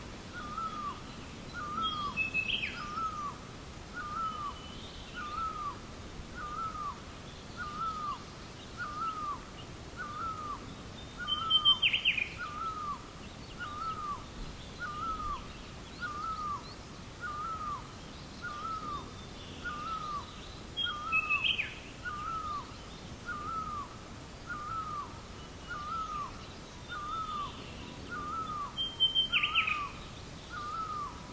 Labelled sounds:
Grey-bellied Tesia (Tesia cyaniventer)
- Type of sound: song